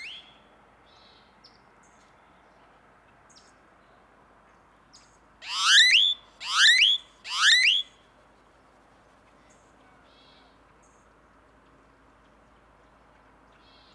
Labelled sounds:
Great-tailed Grackle (Quiscalus mexicanus)
- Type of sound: song